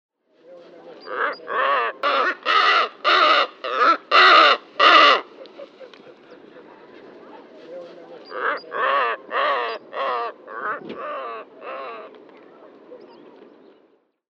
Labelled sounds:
Wattled Ibis (Bostrychia carunculata)
- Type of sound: call
- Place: Debre Birhan area, Ethiopia
- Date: 2015-12-03 18:00